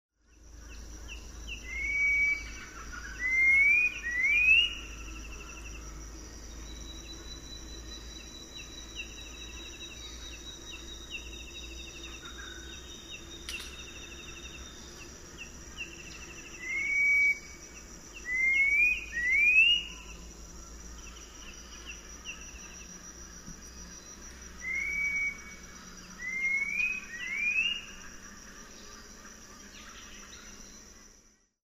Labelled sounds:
Fraser's Rufous Thrush (Stizorhina fraseri)
- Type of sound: song
- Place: Mabira forest, Uganda
- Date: 2022-06-13 09:00